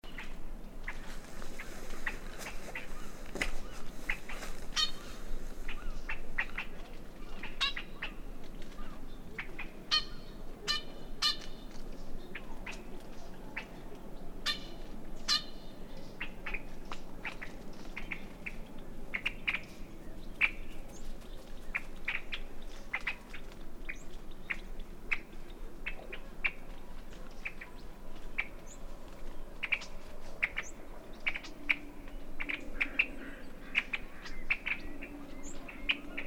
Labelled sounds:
Red-winged Blackbird (Agelaius phoeniceus)
- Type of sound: call, song
- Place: Rocky Point Bird Observatory, Metchosin, Vancouver Island, BC, Canada
- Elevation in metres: 5
- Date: 2012-10-05 07:49
- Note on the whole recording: 16 adult males, 2 females; most low loud calls adult males Recorded on a Marantz PMD661 recorder using a Sennheiser ME66 microphone